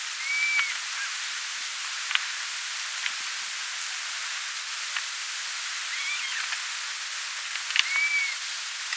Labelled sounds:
Dusky-capped Flycatcher (Myiarchus tuberculifer)
- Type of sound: call
- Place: Topolobampo, Ahome, Sinaloa, Mexico
- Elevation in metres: 40
- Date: 2019-08-21 07:30
- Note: Celular Android y app Recforge II